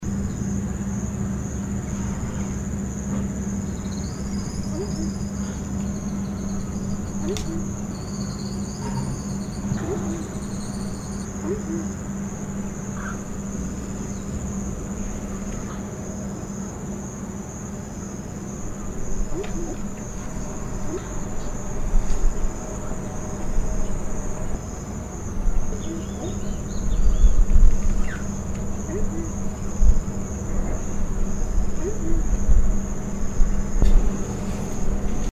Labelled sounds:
Horned Screamer (Anhima cornuta)
- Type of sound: song
- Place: San Jose de Guaviare - Departamento del Guaviare, Colombia
- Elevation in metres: 50
- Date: 2012-06-28 06:01